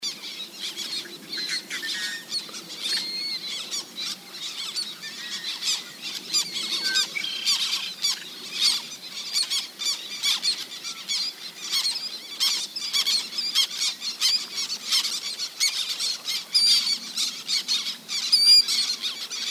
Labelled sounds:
Black Tern (Chlidonias niger)
- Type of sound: call
- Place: 3 km south of Fishing Lake, Saskatchewan, Canada
- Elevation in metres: 550
- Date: 2013-06-17 20:00